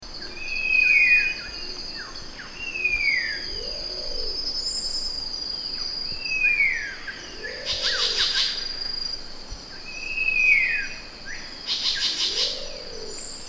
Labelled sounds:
Chestnut-bellied Monarch (Monarcha castaneiventris)
- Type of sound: song
- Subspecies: castaneiventris
- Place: Mt Austen, Guadalcanal, Solomon Islands
- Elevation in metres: 320
- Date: 2015-09-20 06:21